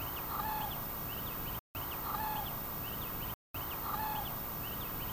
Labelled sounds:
Great Crested Grebe (Podiceps cristatus)
- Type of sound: call
- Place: Emsland (near Geeste), Lower Saxony, Germany
- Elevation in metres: 20
- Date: 2023-03-18 15:37